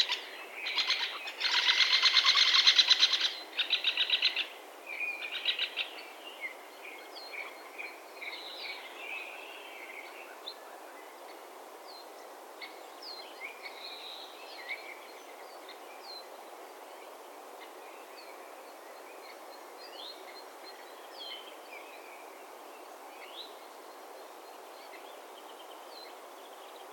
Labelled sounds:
Great Spotted Woodpecker (Dendrocopos major)